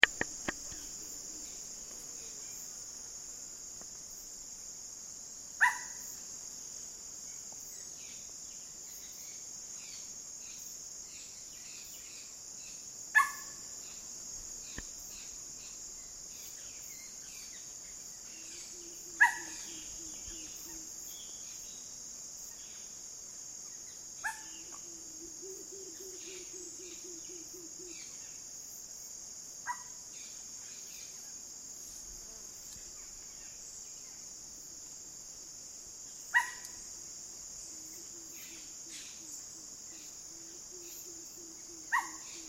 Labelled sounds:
Dusky Friarbird (Philemon fuscicapillus)